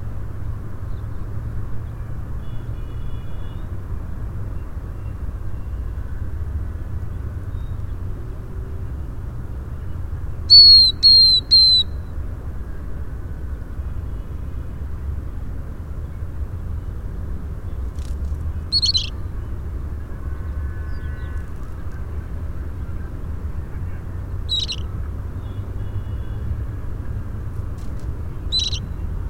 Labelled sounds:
Northern Beardless Tyrannulet (Camptostoma imberbe)
- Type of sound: song